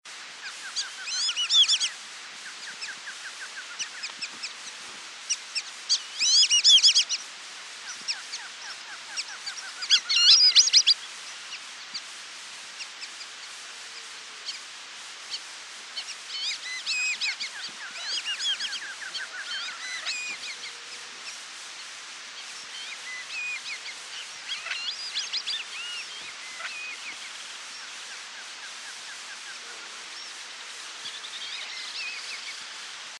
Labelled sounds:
Black-bellied Whistling Duck (Dendrocygna autumnalis)
- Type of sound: flight call
- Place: Rio Araguaia, Parque Estadual do Cantão, Pium, Tocantins, Brazil
- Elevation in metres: 160
- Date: 2000-01-15 6:10